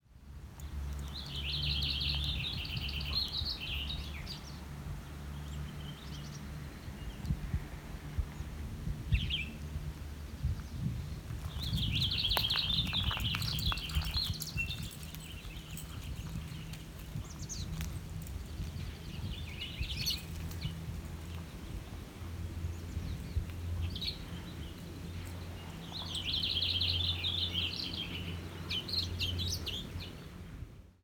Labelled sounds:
Cassin's Finch (Haemorhous cassinii)
- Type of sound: song
- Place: Olive Ridge Campground (near Allenspark), Boulder County, Colorado, United States
- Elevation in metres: 2500
- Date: 2020-04-29 10:08